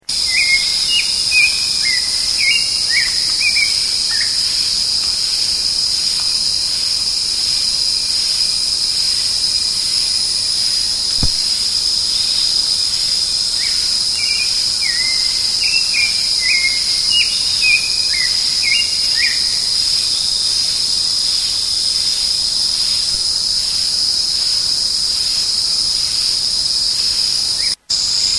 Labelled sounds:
Hauxwell's Thrush (Turdus hauxwelli)
- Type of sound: song
- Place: Sachavacayoc Lodge, Tambopata, Peru
- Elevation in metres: 270
- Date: 2003-10-01 8:25